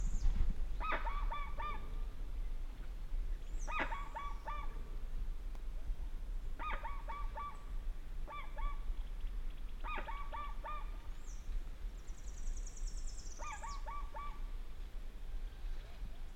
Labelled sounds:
Yungas Guan (Penelope bridgesi)
- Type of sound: call, song
- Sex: male
- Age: adult
- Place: Entre Rios (near Soledad), Burnet O'Connor, Departamento de Tarija, Bolivia
- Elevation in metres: 1000
- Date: 2021-07-03 09:54
- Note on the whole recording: again another group of about 5 birds